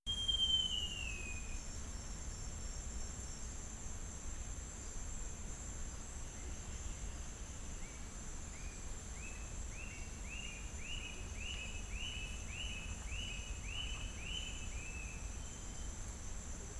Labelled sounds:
Great Jacamar (Jacamerops aureus)
- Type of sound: song
- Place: Pipeline Road, Soberania National Park, Panama
- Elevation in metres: 70
- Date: 2017-03-09 06:51